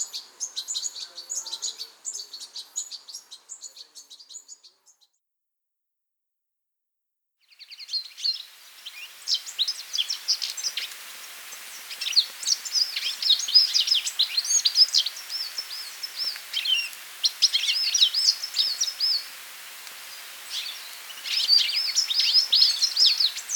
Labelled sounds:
European Goldfinch (Carduelis carduelis)
- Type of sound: song